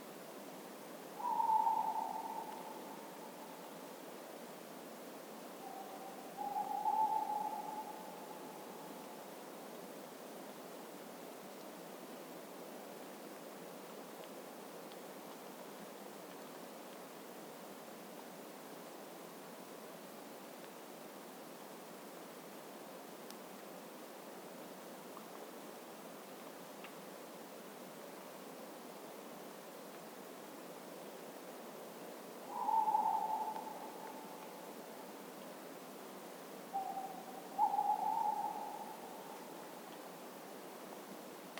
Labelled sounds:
Tawny Owl (Strix aluco)
- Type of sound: song